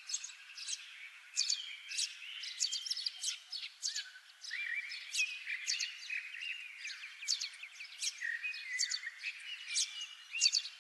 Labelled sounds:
Eurasian Tree Sparrow (Passer montanus)